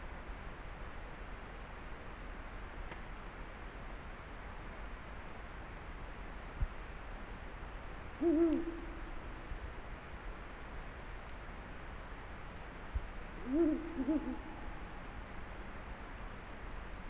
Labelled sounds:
Ural Owl (Strix uralensis)